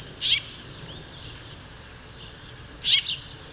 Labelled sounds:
House Finch (Haemorhous mexicanus)
- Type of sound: call
- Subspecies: mexicanus
- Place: Mx, Distrito Federal, Lomas de Bezares, Calle Colina, Mexico
- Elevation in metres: 2400
- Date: 2019-02-24 09:00